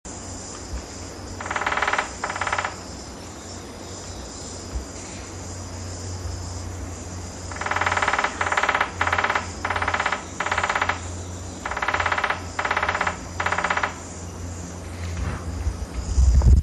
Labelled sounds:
Rufous-breasted Piculet (Picumnus rufiventris)
- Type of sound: drumming
- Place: Pantiacolla Lodge, Manu, Madre de Dios, Peru
- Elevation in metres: 2500
- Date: 2003-03-16